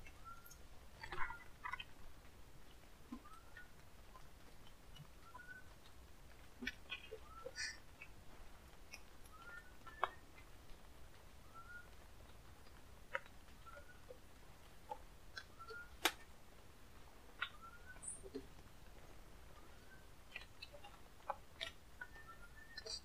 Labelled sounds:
White-faced Nunbird (Hapaloptila castanea)
- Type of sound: call, song
- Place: DMI Arrayanal (Sector la Linda) Mistrato, Risaralda, Colombia
- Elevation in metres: 2300
- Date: 2016-07-03 14:30